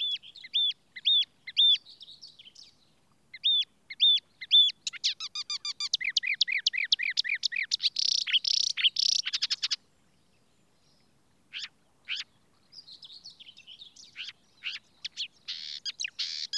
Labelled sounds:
Marsh Warbler (Acrocephalus palustris)
- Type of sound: song